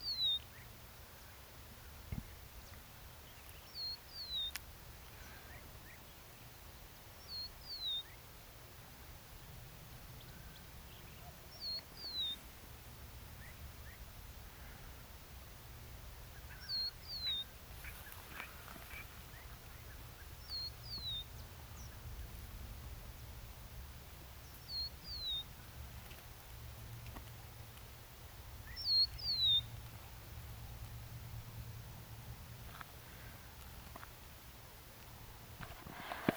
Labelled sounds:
Rufous-naped Lark (Mirafra africana)
- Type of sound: call